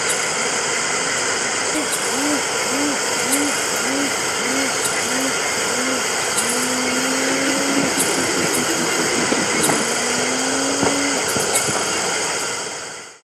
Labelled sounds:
Rufescent Tiger Heron (Tigrisoma lineatum)
- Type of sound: song